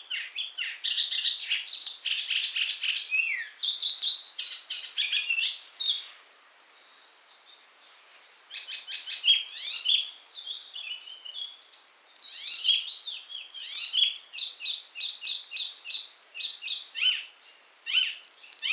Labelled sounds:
Icterine Warbler (Hippolais icterina)